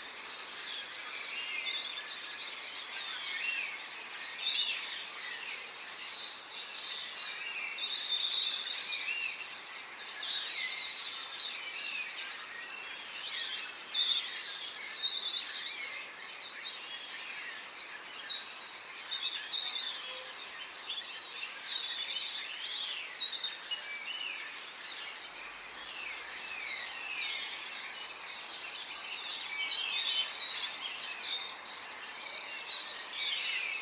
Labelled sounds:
Spotless Starling (Sturnus unicolor)
- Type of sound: song